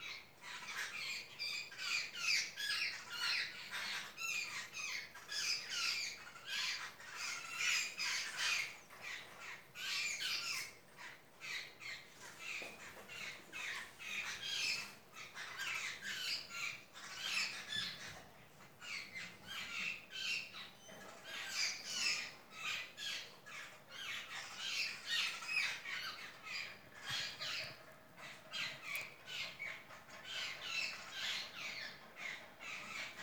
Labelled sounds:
Jungle Babbler (Argya striata)
- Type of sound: begging call